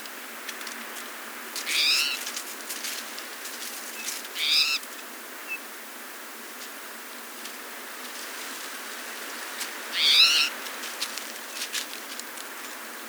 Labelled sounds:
Spotted Towhee (Pipilo maculatus)
- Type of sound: call